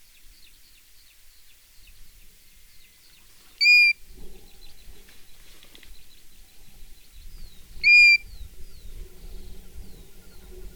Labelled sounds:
European Golden Plover (Pluvialis apricaria)
- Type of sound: call